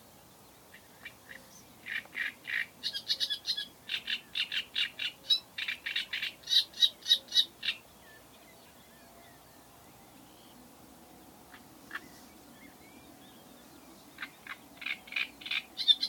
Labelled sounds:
Great Reed Warbler (Acrocephalus arundinaceus)
- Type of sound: song